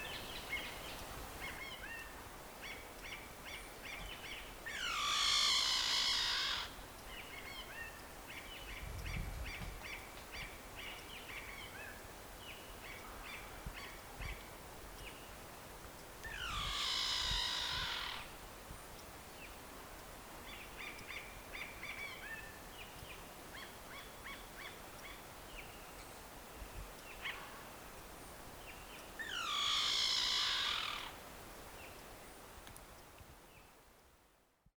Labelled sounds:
Northern Mountain Cacique (Cacicus leucoramphus)